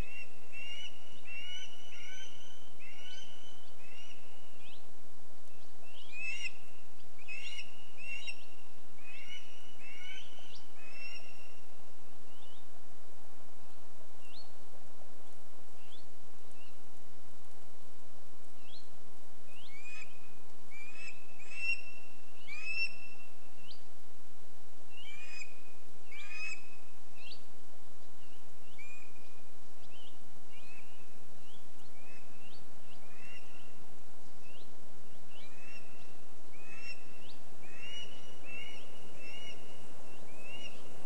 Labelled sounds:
Western Osprey (Pandion haliaetus)
- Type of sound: call